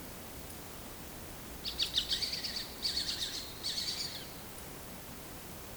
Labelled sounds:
Little Owl (Athene noctua)
- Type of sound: alarm call
- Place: Chavenay, Yvelines, Île-de-France, France
- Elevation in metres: 80
- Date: 2020-04-04 03:00